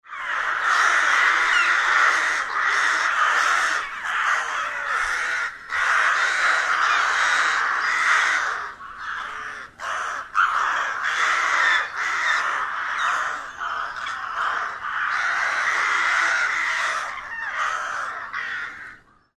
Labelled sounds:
Rook (Corvus frugilegus)
- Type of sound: Call
- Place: Drybridge, Ayrshire, United Kingdom
- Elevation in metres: 21
- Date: 2010-03-07 09:00
- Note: Mass of calls from a Rookery